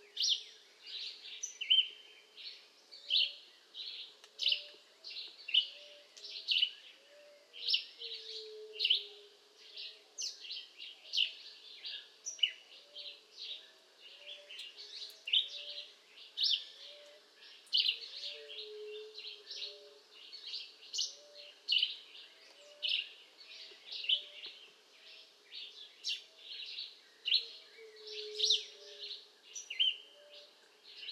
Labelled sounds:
Yellow-green Vireo (Vireo flavoviridis)
- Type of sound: song